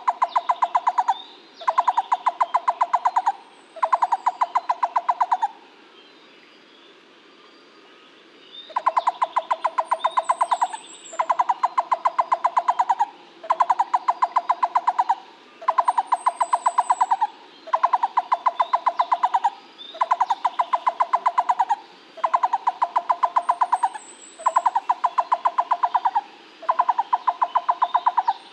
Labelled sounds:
Chinese Barbet (Psilopogon faber)
- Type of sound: song